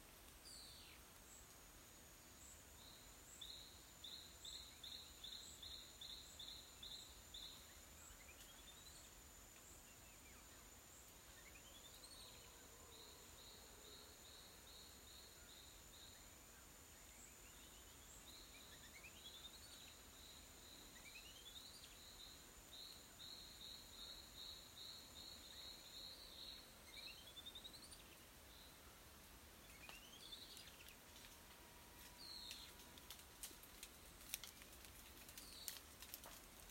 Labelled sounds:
Ocellated Antbird (Phaenostictus mcleannani)
- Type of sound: call
- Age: adult
- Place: Parque Nacional San Lorenzo, Colón, Panamá, Panama
- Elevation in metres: 140
- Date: 2021-04-21 10:00
- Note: Two birds calling here at a small E. burchellii swarm